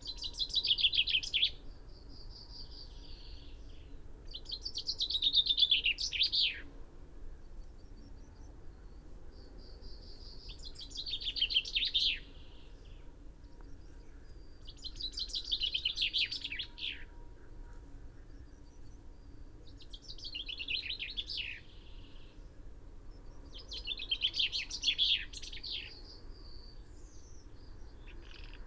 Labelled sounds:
Common Chaffinch (Fringilla coelebs)